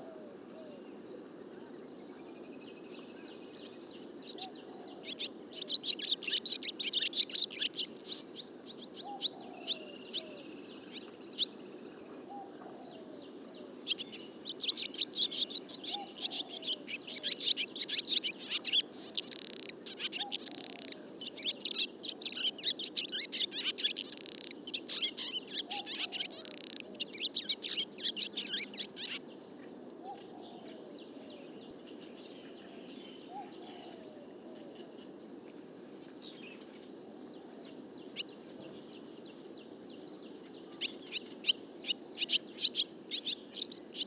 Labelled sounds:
Barn Swallow (Hirundo rustica)
- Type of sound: song